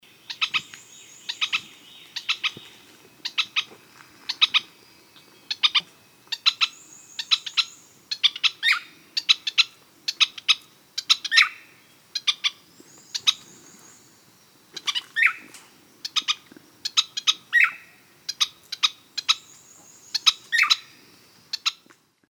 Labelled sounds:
Bahia Spinetail (Synallaxis cinerea)
- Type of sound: song
- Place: Boa Nova, BA - wet forest, Brazil
- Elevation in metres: 825
- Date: 2002-07-23 09:15
- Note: Humid forest. After playback of XC80913. This is Song A in our DVD-ROM 'Birds of Brazil'